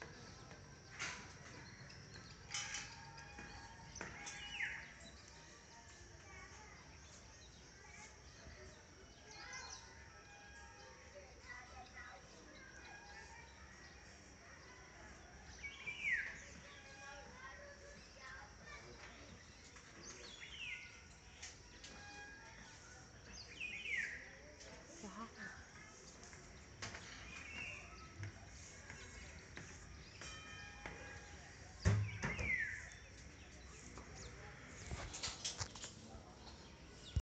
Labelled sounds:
Indian Golden Oriole (Oriolus kundoo)
- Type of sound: call